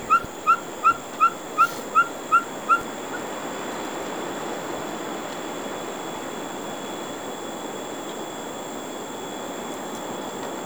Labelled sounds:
Ferruginous Pygmy Owl (Glaucidium brasilianum)
- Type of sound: call
- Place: Kenedy County, Texas, United States
- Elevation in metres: 10
- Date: 1998-03-27 18:00
- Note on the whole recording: This recording was made at the Norias Division of the King Ranch. The habitat was late-stage mesquite savanna. Equipment was a Panasonic SV255 DAT recorder and a Sennheiser MKV816 microphone. The original recording is now archived at the Dudley T. Dougherty Natural Sounds Collection in Normanna, Texas